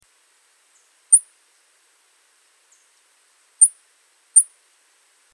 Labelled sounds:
Grey-bellied Comet (Taphrolesbia griseiventris)
- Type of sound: call
- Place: Rio Chonta, 12km ne of Cajamarca, Cajamarca, Peru
- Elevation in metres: 2850
- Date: 2010-01-13 08:00
- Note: from a perched male